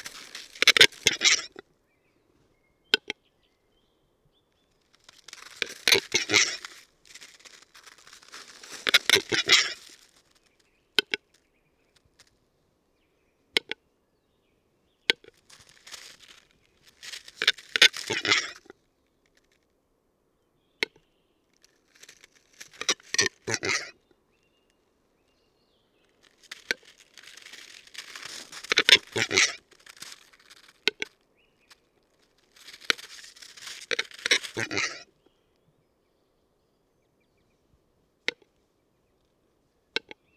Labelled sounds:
Western Capercaillie (Tetrao urogallus)
- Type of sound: song